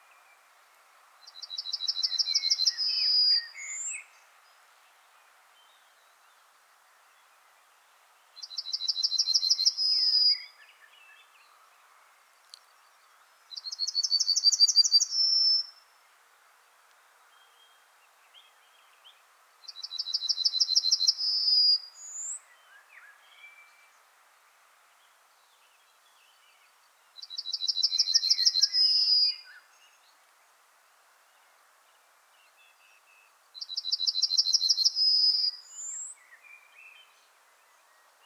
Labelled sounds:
Yellowhammer (Emberiza citrinella)
- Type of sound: song
- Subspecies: citrinella
- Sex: male
- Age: adult
- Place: Leipzig (near Markkleeberg), Saxony, Germany
- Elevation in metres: 120
- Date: 2023-05-24 20:30